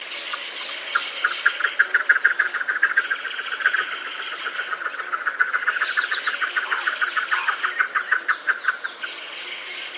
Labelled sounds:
White-browed Coucal (Centropus superciliosus)
- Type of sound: song
- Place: Livingstone Beach Resort, Bagamoyo, Pwani Region, Tanzania
- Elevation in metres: 10
- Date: 2018-12-15 07:00